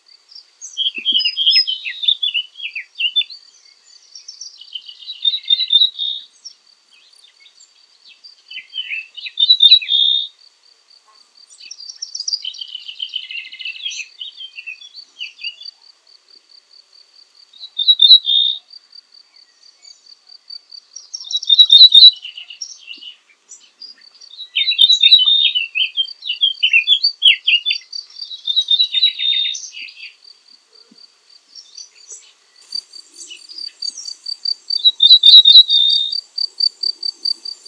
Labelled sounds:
Ortolan Bunting (Emberiza hortulana)
- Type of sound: song
- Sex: male
- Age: adult
- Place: Arrondissement de Confolens (near Souvigné), Charente, Nouvelle-Aquitaine, France
- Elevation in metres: 100
- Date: 2022-05-19 13:00